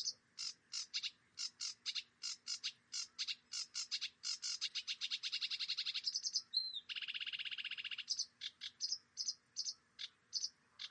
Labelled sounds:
Sedge Warbler (Acrocephalus schoenobaenus)
- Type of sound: song